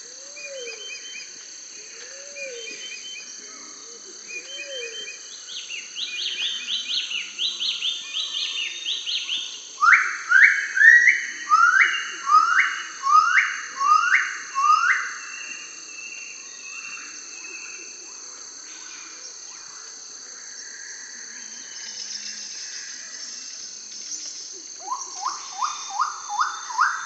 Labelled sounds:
Pale-billed Sicklebill (Drepanornis bruijnii)
- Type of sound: song